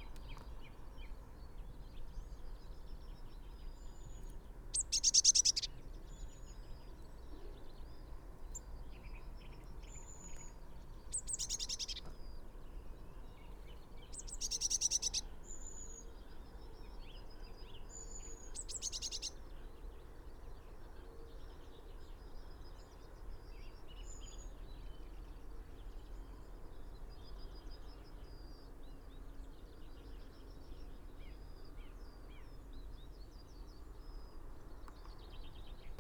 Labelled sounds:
Eurasian Blue Tit (Cyanistes caeruleus)
- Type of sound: song